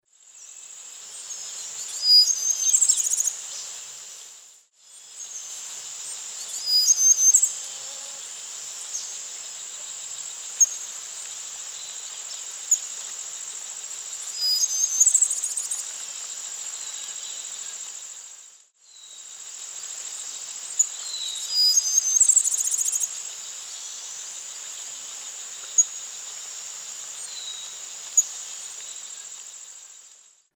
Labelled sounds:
Slate-colored Seedeater (Sporophila schistacea)
- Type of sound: call, song
- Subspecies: incerta
- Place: Esmeraldas: Cooperativa Nueva Aurora, Río Guadero, Ecuador
- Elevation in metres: 235
- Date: 2001-04-22